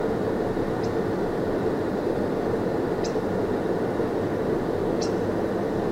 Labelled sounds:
Common Starling (Sturnus vulgaris)
- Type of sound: nocturnal flight call
- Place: Grabels, Hérault, Occitanie, France
- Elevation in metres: 100
- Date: 2021-01-19 02:30
- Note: Do you agree with Emberiza calandra?